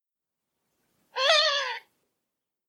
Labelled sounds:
Eurasian Collared Dove (Streptopelia decaocto)
- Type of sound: flight call
- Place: Lurcy-Lévis, Allier, Auvergne, France
- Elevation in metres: 260
- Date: 2015-07-12 06:50